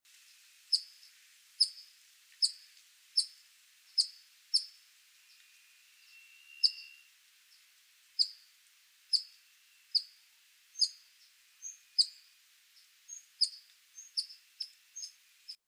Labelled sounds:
Rivoli's Hummingbird (Eugenes fulgens)
- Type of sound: call
- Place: Portal, Arizona, United States
- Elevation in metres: 1400
- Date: 2008-09-25 18:09
- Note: evening call series from a perch